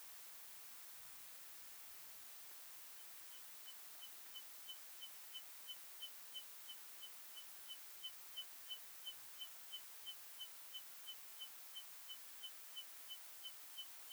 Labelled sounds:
Cricket Warbler (Spiloptila clamans)
- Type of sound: song
- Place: Aousserd road, Western Sahara, Morocco
- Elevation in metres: 200
- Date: 2023-12-30 18:00
- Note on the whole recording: Singing in an acacia tree